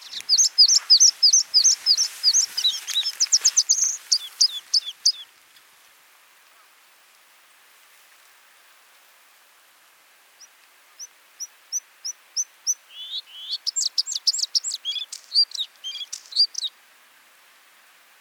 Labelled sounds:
Bluethroat (Luscinia svecica)